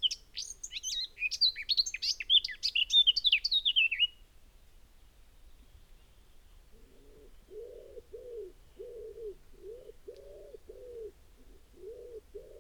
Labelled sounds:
Eurasian Blackcap (Sylvia atricapilla)
- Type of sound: song